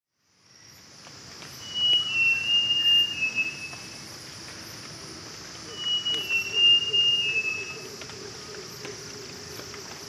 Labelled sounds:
Rusty Mouse-warbler (Origma murina)
- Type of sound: song
- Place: near Malagufuk, Klasow Valley, Sorong, Papua Barat, Indonesia
- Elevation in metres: 100
- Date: 2019-08-20 07:30